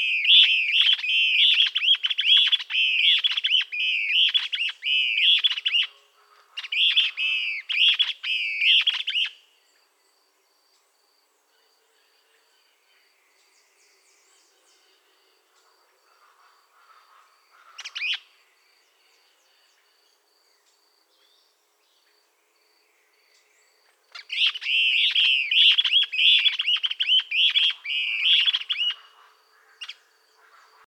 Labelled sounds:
Yellow-bellied Elaenia (Elaenia flavogaster)
- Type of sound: song